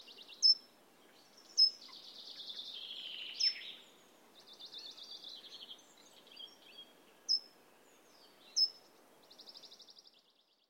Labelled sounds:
Short-toed Treecreeper (Certhia brachydactyla)
- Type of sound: call
- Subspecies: brachydactyla
- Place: Combe Mayaud, Le Beaucet, France
- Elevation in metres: 500
- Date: 2022-06-07 08:00